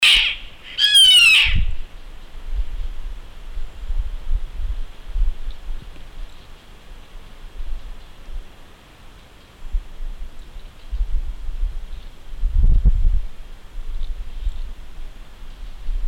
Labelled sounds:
Chimango Caracara (Milvago chimango)
- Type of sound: call
- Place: Lapataia, Ushuaia, Tierra del Fuego, Argentina
- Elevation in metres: 10
- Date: 2005-01-06 09:00